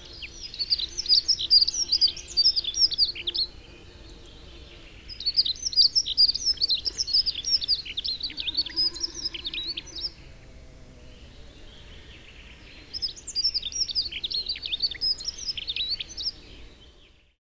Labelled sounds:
Dunnock (Prunella modularis)
- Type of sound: song